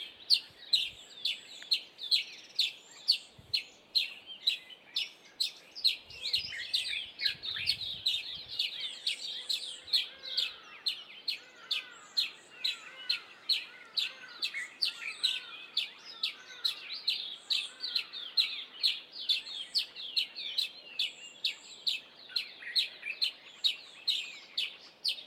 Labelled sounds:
Southern Grey-headed Sparrow (Passer diffusus)
- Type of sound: dawn song
- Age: adult
- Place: 12 Willeton Road (near Makhanda), Western District, Eastern Cape, South Africa
- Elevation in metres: 600
- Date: 2021-11-10 05:30
- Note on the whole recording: Bird chirping in the dawn chorus from a bush before sunrise on a calm late spring morning